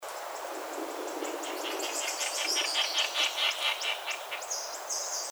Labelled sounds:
White Tern (Gygis alba)
- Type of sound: call
- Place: S shore Aride Is., Seychelles
- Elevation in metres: 5
- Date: 2008-12-07 14:30
- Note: Calls in flight over forest